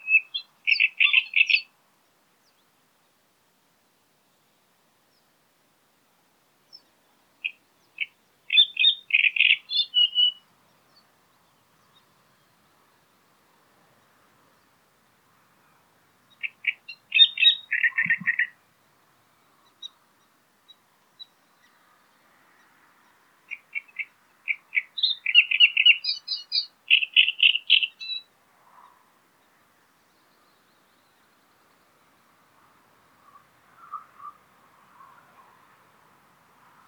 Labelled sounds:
Great Reed Warbler (Acrocephalus arundinaceus)
- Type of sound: song